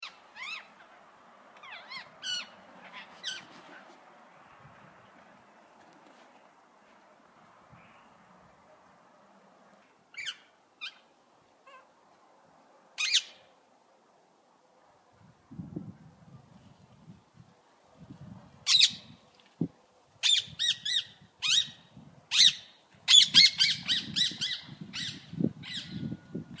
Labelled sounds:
Rose-ringed Parakeet (Psittacula krameri)
- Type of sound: call
- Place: Eoures Village (near Marseille), Bouches-du-Rhône, Provence-Alpes-Côte d'Azur, France
- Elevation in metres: 150
- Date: 2017-03-13 16:30